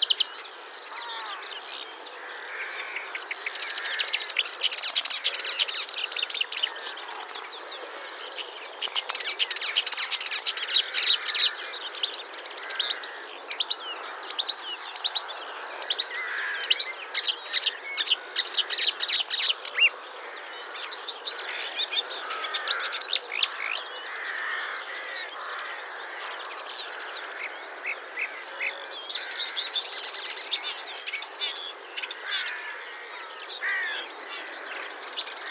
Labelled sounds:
Marsh Warbler (Acrocephalus palustris)
- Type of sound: song